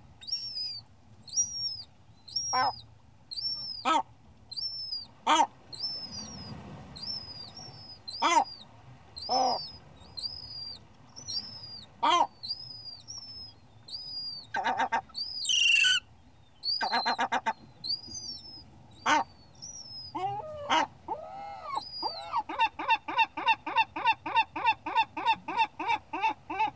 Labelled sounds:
Yellow-legged Gull (Larus michahellis)